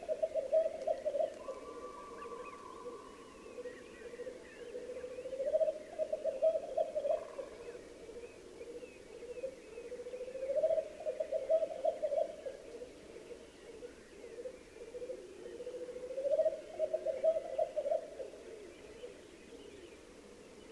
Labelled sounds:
Black Grouse (Lyrurus tetrix)
- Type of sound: song